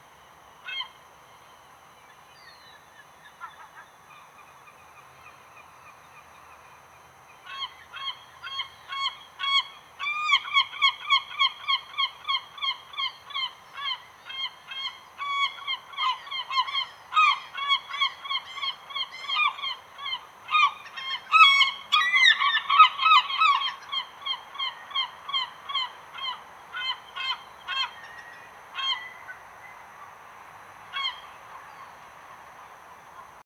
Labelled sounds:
American Herring Gull (Larus smithsonianus)
- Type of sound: call